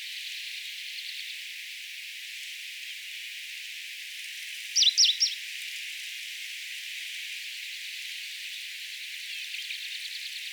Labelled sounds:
Dusky Warbler (Phylloscopus fuscatus)
- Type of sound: song